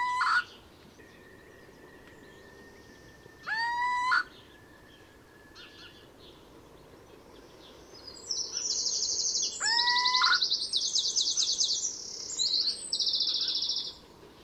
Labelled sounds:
Little Owl (Athene noctua)